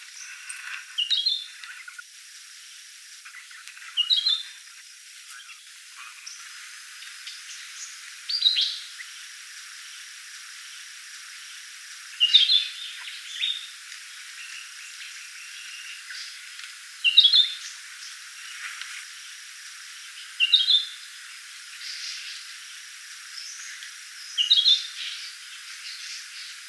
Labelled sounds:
White-spectacled Warbler (Phylloscopus intermedius)
- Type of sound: song
- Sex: male
- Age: adult
- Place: Soraipung, Dehing Patkai Wildlife Sanctuary, Assam, India
- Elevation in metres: 170
- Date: 2024-02-10 11:30